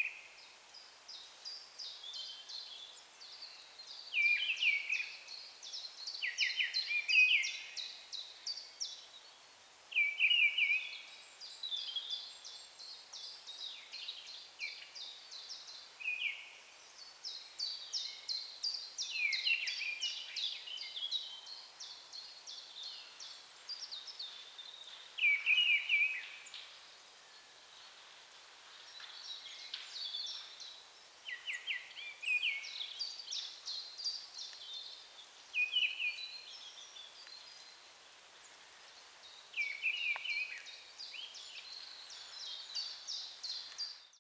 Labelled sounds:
Mistle Thrush (Turdus viscivorus)
- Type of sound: song